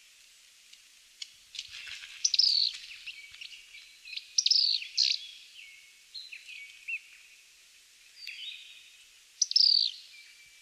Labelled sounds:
Yellow-billed Tit-Tyrant (Anairetes flavirostris)
- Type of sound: dawn song